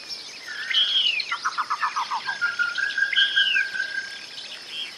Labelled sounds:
Dark-billed Cuckoo (Coccyzus melacoryphus)
- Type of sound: song
- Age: adult
- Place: Parque Estadual do Esphinillo Barra do Quaraí, Brazil
- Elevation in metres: 70
- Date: 2021-11-03 6:20